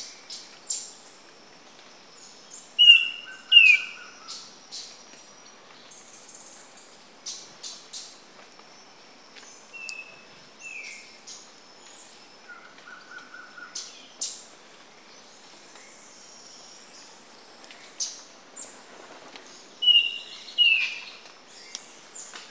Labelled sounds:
Chestnut-backed Antbird (Poliocrania exsul)
- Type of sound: song